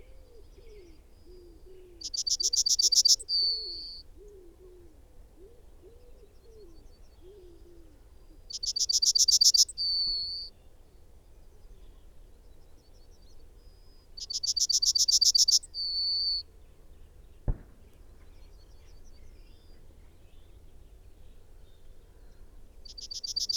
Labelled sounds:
Yellowhammer (Emberiza citrinella)